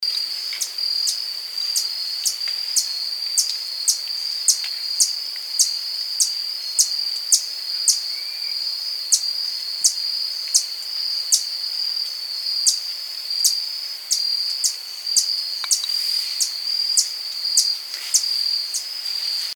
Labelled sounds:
Santa Marta Blossomcrown (Anthocephala floriceps)
- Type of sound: lekking
- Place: RNA El Dorado, Sierra de Santa Marta, Magdalena, Colombia
- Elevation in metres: 1750
- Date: 2007-11-03 08:20
- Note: Male. Photo: